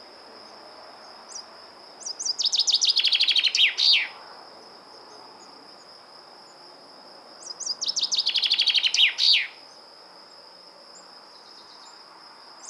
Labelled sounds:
Common Chaffinch (Fringilla coelebs)
- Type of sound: song